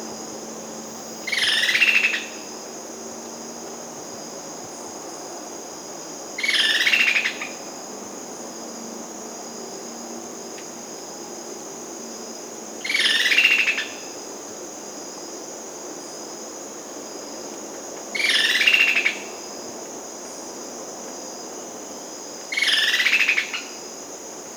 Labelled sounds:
Buff-throated Foliage-gleaner (Automolus ochrolaemus)
- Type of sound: song
- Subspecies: cervinigularis
- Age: adult
- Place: Teleférico, Rain Forest, Pococí, Limón Province, Costa Rica
- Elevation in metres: 420
- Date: 2024-02-04 07:30